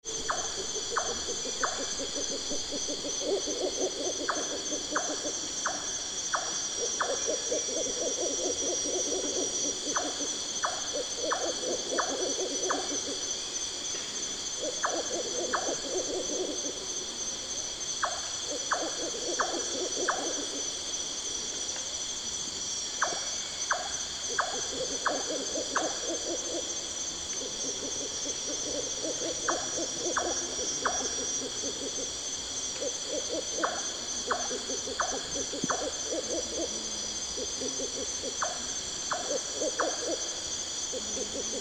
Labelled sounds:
Spotted Wood Owl (Strix seloputo)
- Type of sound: song
- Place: Prey Veng, Preah Vihear, Cambodia
- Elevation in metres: 90
- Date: 2012-12-26 21:19